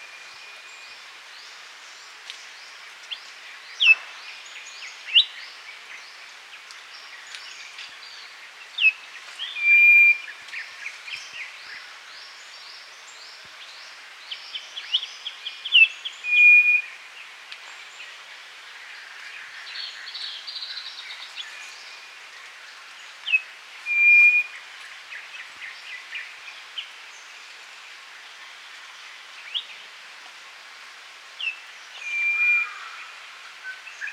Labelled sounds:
Pale-breasted Illadopsis (Illadopsis rufipennis)
- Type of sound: song